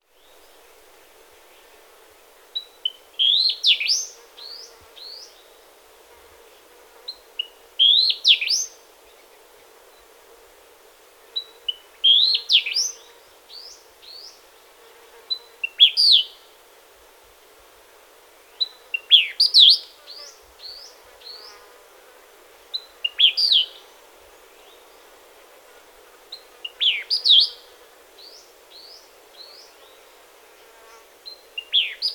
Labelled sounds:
Eastern Bristlebird (Dasyornis brachypterus)
- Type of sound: call, song
- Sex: female, male
- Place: Barren Grounds Nature Reserve, New South Wales, Australia
- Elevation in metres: 600
- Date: 2016-12-04 07:30
- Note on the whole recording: Call and answer between two birds